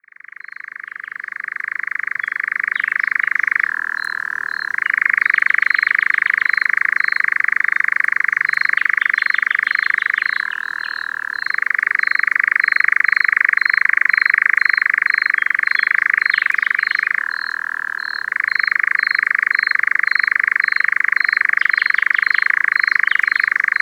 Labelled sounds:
European Nightjar (Caprimulgus europaeus)
- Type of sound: song
- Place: Avesa, Verona, Veneto, Italy
- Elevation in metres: 100
- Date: 2014-05-06 23:00